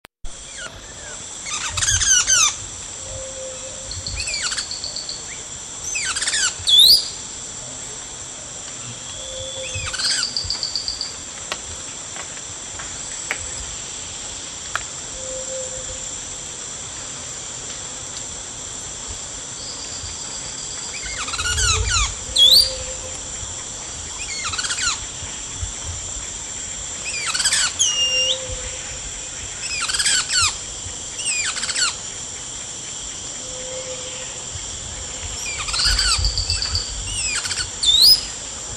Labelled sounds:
Pink-throated Becard (Pachyramphus minor)
- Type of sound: song
- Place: nr Cumaceba Lodge, S bank Amazon River, Peru
- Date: 2006-02-03